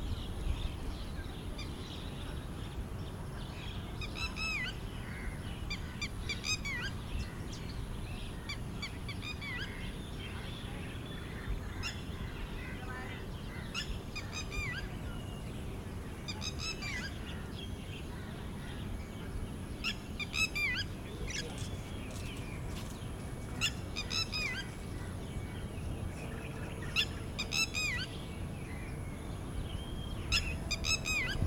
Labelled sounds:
Red-wattled Lapwing (Vanellus indicus)
- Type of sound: alarm call